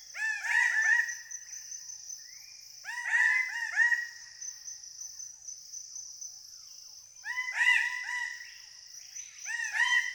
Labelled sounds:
Red Bird-of-paradise (Paradisaea rubra)
- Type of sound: song